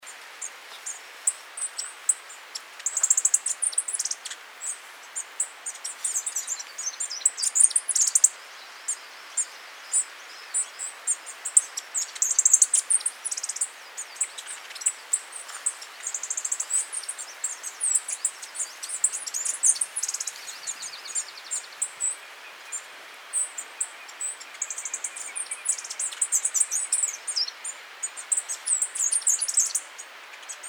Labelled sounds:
White-browed Hemispingus (Kleinothraupis auricularis)
- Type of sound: call
- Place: Cerro Chinguela, W slope, Piura, Peru
- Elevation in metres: 3100
- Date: 2014-06-13 06:30
- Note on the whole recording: Agitated calls in response to playback from a pair (same as in XC183908) that was seen well. Perched up in dense chusqueoid bamboo and low-stature temperate woodland near treeline. The population at this locality is the southern taxon H. (atropileus) auricularis, not the northerly H. a. atropileus, showing that the two do not change over at the Maranon